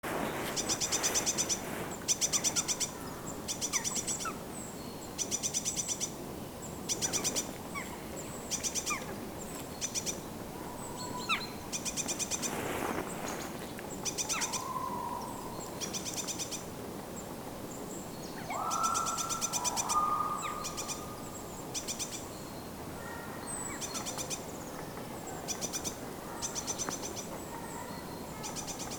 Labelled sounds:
Great Tit (Parus major)
- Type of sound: imitation, song
- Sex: male
- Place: Cheboksary, gorod Cheboksary, Республика Чувашская - Чувашия, Russian Federation
- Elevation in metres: 190
- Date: 2015-03-07 09:30